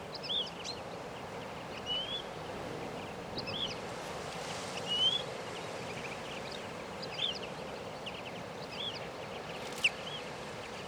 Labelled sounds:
Woodlark (Lullula arborea)
- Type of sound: flight call
- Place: Carolles, Manche, Normandie, France
- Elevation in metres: 40
- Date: 2021-10-24 09:00